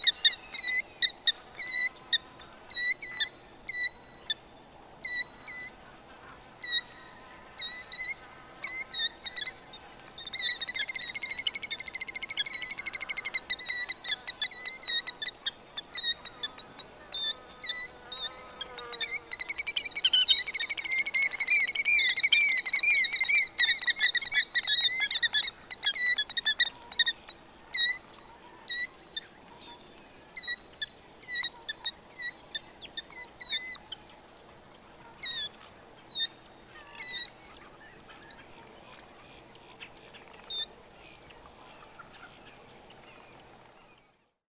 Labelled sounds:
Killdeer (Charadrius vociferus)
- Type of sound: call